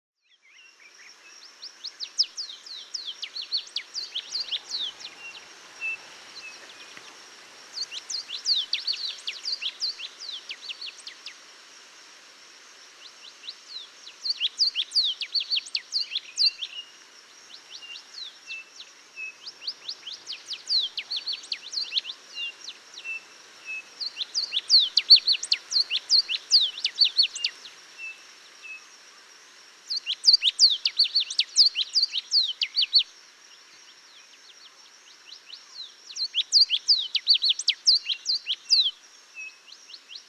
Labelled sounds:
Striped Pipit (Anthus lineiventris)
- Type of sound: song
- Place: Hills south of Sinda, Eastern province, Zambia
- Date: 2017-12-07 05:45